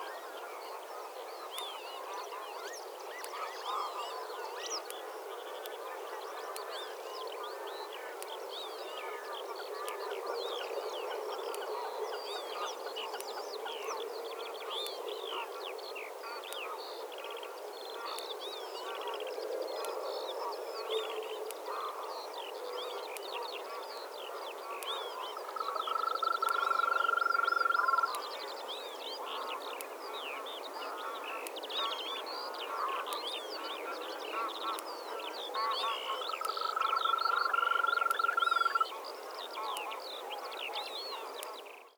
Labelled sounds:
Green Toad (Bufotes viridis)
- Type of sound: advertisement call